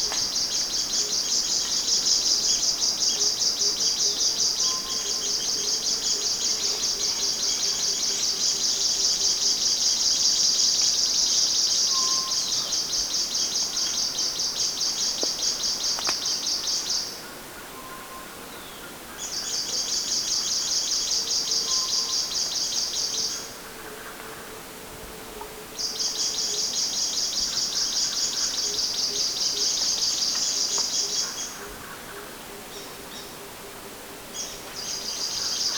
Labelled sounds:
Chapin's Apalis (Apalis chapini)
- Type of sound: song